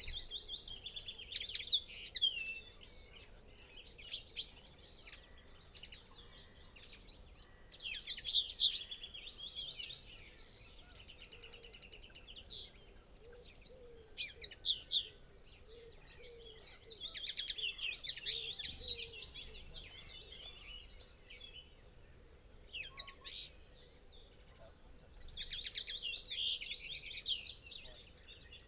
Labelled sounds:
Common Linnet (Linaria cannabina)
- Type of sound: song